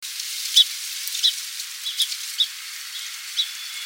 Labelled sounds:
Song Sparrow (Melospiza melodia)
- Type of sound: call
- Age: adult
- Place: Willamette Bluff, North Portland, Multnomah County, Oregon, United States
- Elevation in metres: 50
- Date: 2019-03-04 11:36